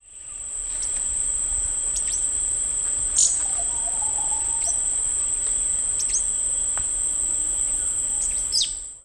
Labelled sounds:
Green Oropendola (Psarocolius viridis)
- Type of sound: song
- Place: Rio Grande forest reserve, Bolívar, Venezuela
- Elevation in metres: 160
- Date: 2015-02-06 09:00